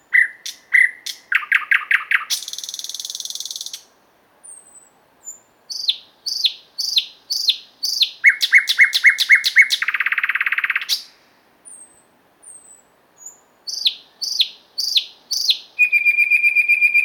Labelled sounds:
Thrush Nightingale (Luscinia luscinia)
- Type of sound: song